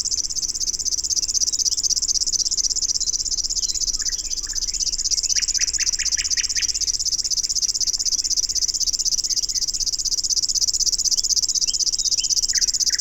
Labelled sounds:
River Warbler (Locustella fluviatilis)
- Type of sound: song